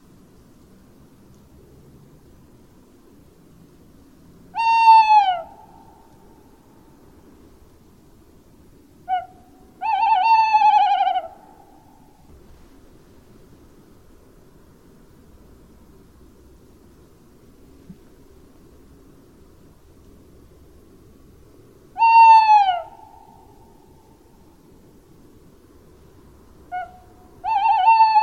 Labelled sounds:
Tawny Owl (Strix aluco)
- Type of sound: song
- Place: Vänersborg Municipality, Västra Götalands län, Sweden
- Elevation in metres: 70
- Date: 2023-09-13 20:30
- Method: in the hand
- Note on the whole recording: shortened intervals between vocalizations no wind, clear sky, one hour after sun set